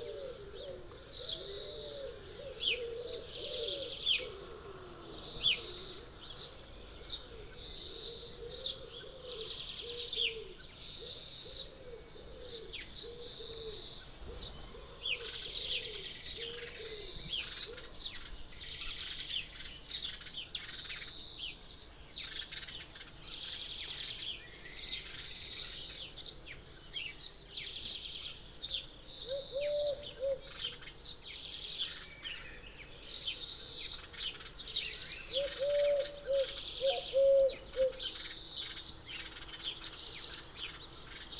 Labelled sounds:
Eurasian Tree Sparrow (Passer montanus)
- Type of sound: call